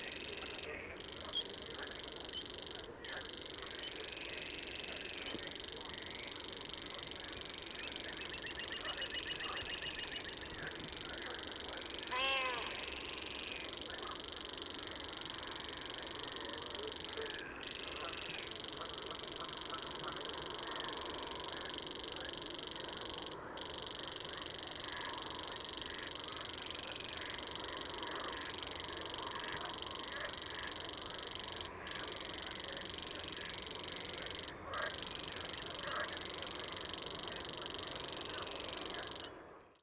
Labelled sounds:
Common Grasshopper Warbler (Locustella naevia)
- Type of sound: song